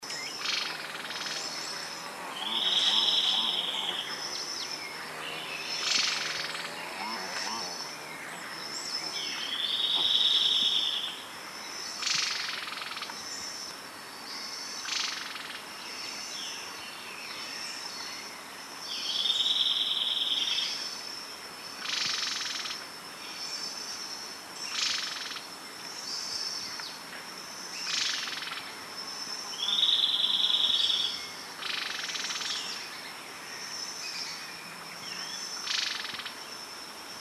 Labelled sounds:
Scalloped Antbird (Myrmoderus ruficauda)
- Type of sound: alarm call, song
- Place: Serra do Quengo, Usina Frei Caneca, Jaqueira, Pernambuco, Brazil
- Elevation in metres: 710
- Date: 2003-09-29 5:46
- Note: DCB 456-10Ba